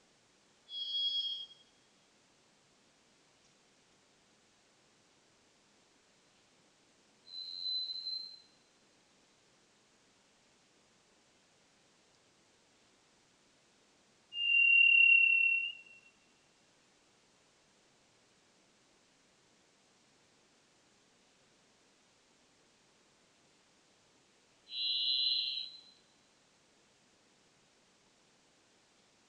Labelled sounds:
Varied Thrush (Ixoreus naevius)
- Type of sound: song